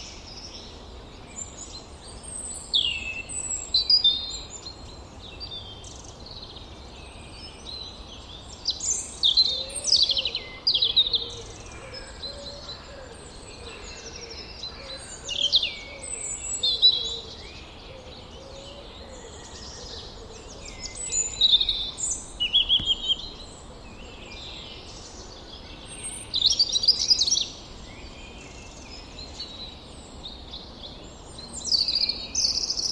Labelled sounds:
European Robin (Erithacus rubecula)
- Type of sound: song